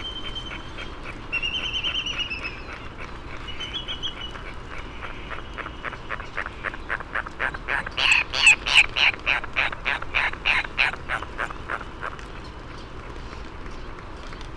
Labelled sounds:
White Tern (Gygis alba)
- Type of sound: call